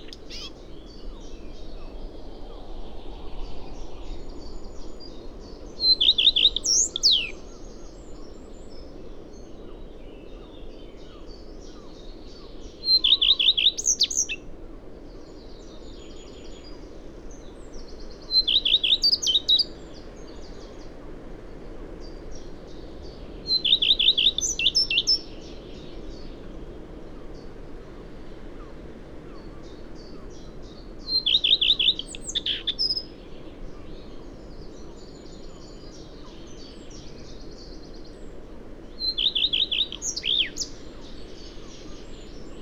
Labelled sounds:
Common Redstart (Phoenicurus phoenicurus)
- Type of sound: song